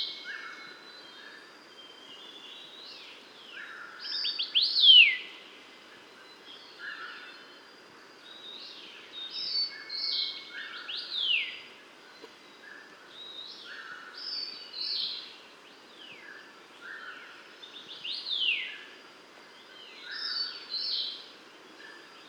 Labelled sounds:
Steere's Liocichla (Liocichla steerii)
- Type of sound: call